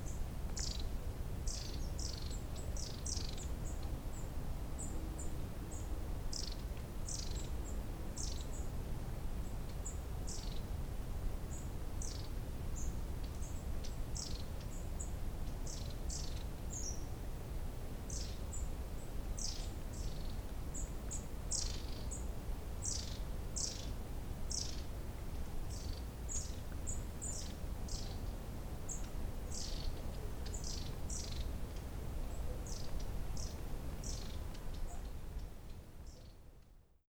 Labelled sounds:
Long-tailed Tit (Aegithalos caudatus)
- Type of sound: call